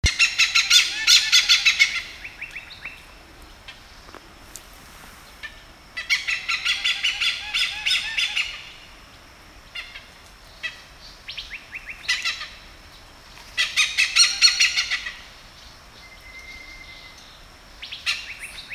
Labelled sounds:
Oriental Pied Hornbill (Anthracoceros albirostris)
- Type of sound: call, song
- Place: Kaeng Krachen National Park, Khao Pakarang, KM 7-12, Phetchaburi, Thailand
- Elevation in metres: 340
- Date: 2019-01-09 08:00